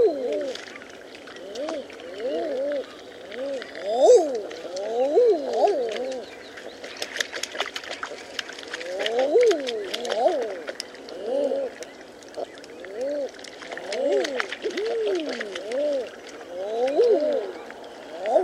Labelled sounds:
Common Eider (Somateria mollissima)
- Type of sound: song